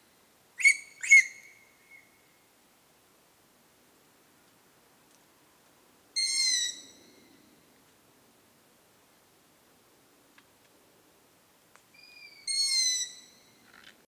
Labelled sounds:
Long-eared Owl (Asio otus)